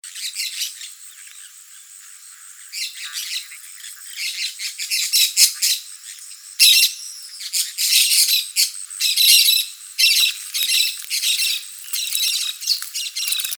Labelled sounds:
Cobalt-winged Parakeet (Brotogeris cyanoptera)
- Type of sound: call
- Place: Finca San Jorge, Morelia/Caquetá, Colombia
- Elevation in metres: 240
- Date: 2020-05-10 04:30